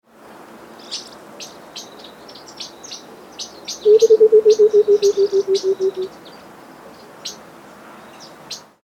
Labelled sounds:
Senegal Coucal (Centropus senegalensis)
- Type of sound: song
- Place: Kamfinsa Area, Copperbelt Province, Zambia
- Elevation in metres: 1200
- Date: 2022-10-28 09:00